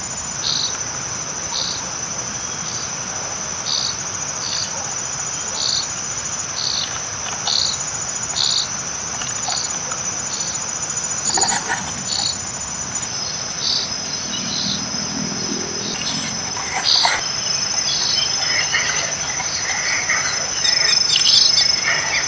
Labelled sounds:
Southern Rough-winged Swallow (Stelgidopteryx ruficollis)
- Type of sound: flight call, song
- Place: Setor Samambaia, mata seca, perto da UFG-Agronomia, Goiânia-Goiás, Brazil
- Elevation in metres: 750
- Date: 2019-04-12 7:35